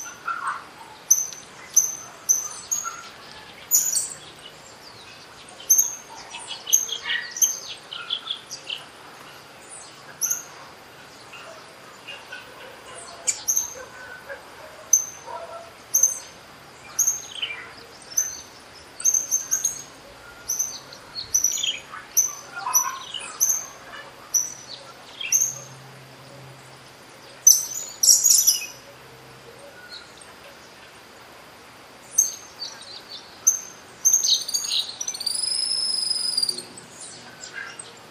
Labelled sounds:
Cattle Tyrant (Machetornis rixosa)
- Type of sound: song